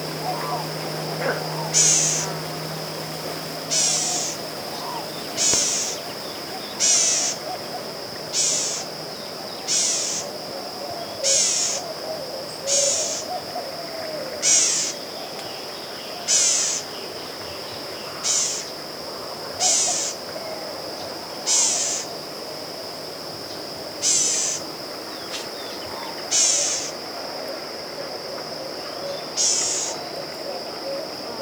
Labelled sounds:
White-lored Gnatcatcher (Polioptila albiloris)
- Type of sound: call
- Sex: female, male
- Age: adult
- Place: Chomes, Provincia de Puntarenas, Costa Rica
- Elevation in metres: 0
- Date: 2024-02-16 07:30